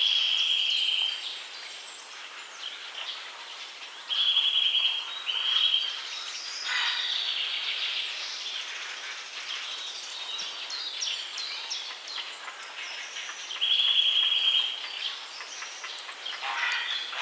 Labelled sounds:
Grey Heron (Ardea cinerea)